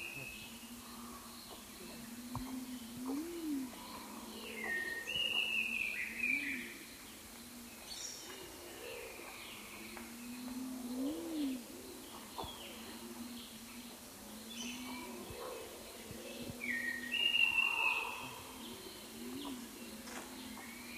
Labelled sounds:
Orange-sided Thrush (Geokichla peronii)
- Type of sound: call